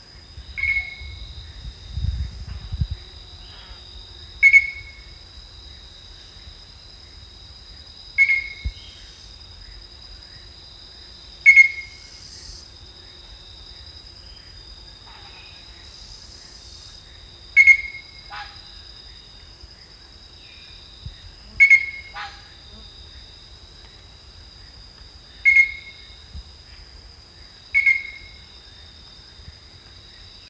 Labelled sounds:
Black-chested Jay (Cyanocorax affinis)
- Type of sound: call